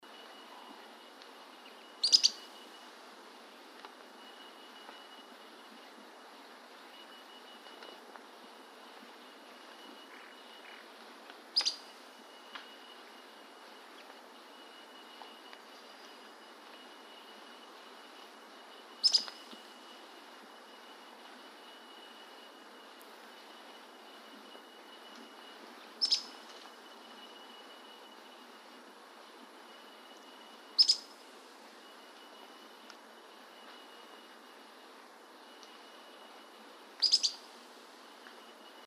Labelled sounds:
Streak-headed Antbird (Drymophila striaticeps)
- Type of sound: call
- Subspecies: boliviana
- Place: Peak north of Abra de Maruncunca, Puno, Peru
- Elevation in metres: 2000
- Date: 2007-06-15 06:20
- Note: Male (visual confirmation) ~ 2m from mic. Calls after playback of the its own (duet) loudsong. At the edge of montane cloud forest (a trail north of the road) - in a patch of dense shrubby vegetation with climbing plants and chusquea bamboo